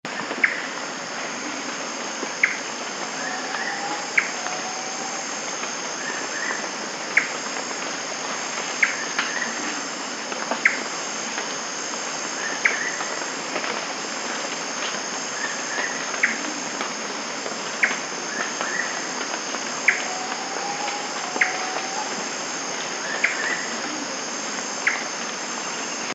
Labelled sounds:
Mimic Honeyeater (Microptilotis analogus)
- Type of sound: call
- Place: North Salawati, Raja Ampat, West Papua, Indonesia
- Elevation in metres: 60
- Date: 2013-08-02 07:53